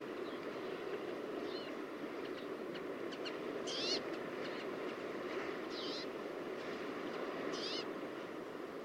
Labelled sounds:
Brambling (Fringilla montifringilla)
- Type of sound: call
- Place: Landsort, Sweden
- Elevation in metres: 40
- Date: 2012-10-22
- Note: Calls from migrating bird